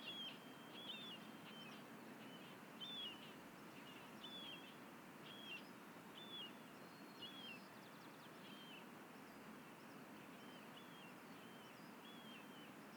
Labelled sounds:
Marbled Murrelet (Brachyramphus marmoratus)